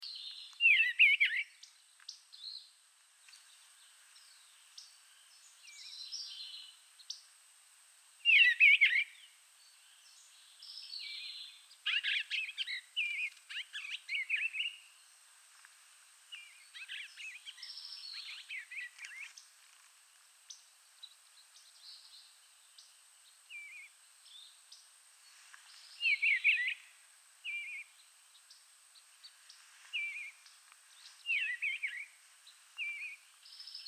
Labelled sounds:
Eastern Bluebird (Sialia sialis)
- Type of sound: call, song
- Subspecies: fulva
- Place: Mesa El Campanero, Yécora, Sonora, Mexico
- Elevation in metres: 2100
- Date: 2019-07-29 11:13
- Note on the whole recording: two birds with some type of interaction, with different vocalizations after 0:10 to 0:20 and two types of song/call until one left at about 0:56, after which the remaining bird sang; from the crowns of 20 m conifers